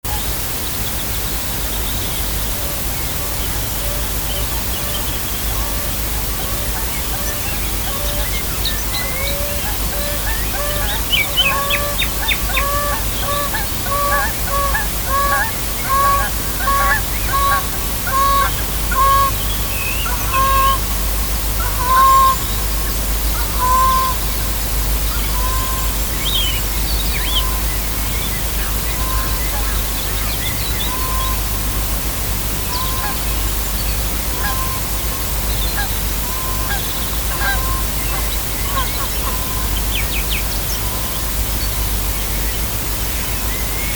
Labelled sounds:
Canada Goose (Branta canadensis)
- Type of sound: flight call, nocturnal flight call
- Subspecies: canadensis
- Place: Geàrr Lòchaidh, Na Gàidhealtachd, Scotland, United Kingdom
- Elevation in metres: 30
- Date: 2021-04-21 05:50